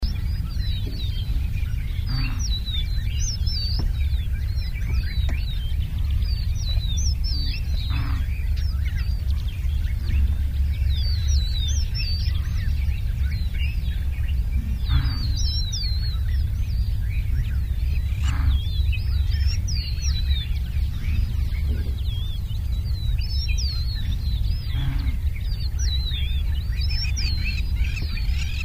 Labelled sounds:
Rufous-naped Lark (Mirafra africana)
- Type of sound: song
- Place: Entabeni Biosphere Reserve, South Africa
- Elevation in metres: 1282
- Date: 2010-01-13 05:30